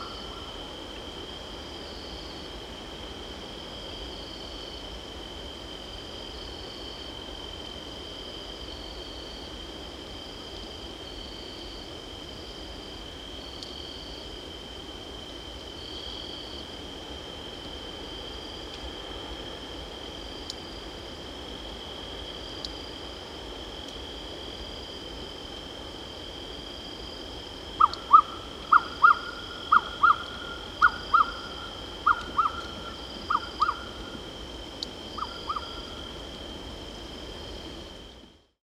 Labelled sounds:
Freckled Nightjar (Caprimulgus tristigma)
- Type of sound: song